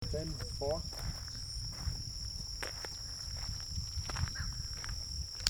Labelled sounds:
Yellow-crowned Night Heron (Nyctanassa violacea)
- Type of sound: flight call
- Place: Mad Island, Matagorda County, Texas, United States
- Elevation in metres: 10
- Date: 2015-04-12 07:15